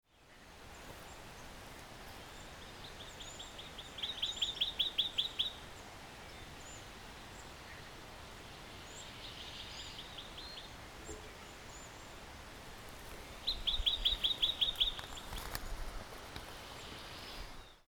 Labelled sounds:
Black-headed Apalis (Apalis melanocephala)
- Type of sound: song
- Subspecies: adjacens
- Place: Zomba plateau, Malawi
- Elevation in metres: 1600
- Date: 2009-04-26